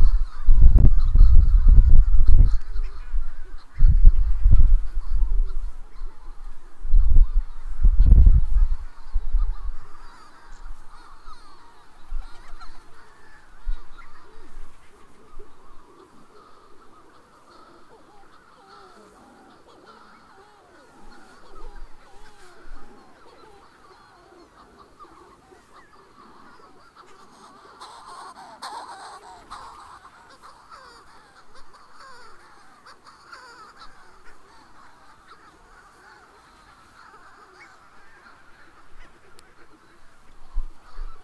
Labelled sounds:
Manx Shearwater (Puffinus puffinus)